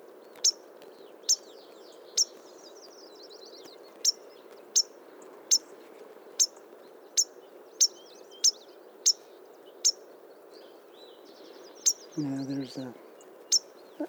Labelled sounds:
White-crowned Sparrow (Zonotrichia leucophrys)
- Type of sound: alarm call